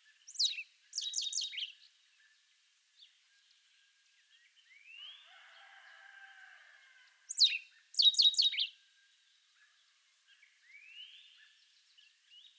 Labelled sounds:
Rusty Sparrow (Aimophila rufescens)
- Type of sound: song